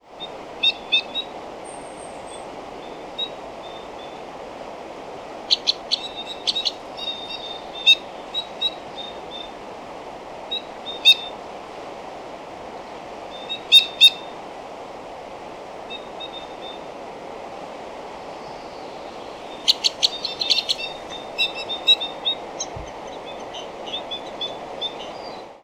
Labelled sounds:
Two-barred Crossbill (Loxia leucoptera)
- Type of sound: call, flight call
- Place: Sönnerstgrundet, Umeå, Västerbottens län, Sweden
- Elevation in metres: 0
- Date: 2017-07-16 06:00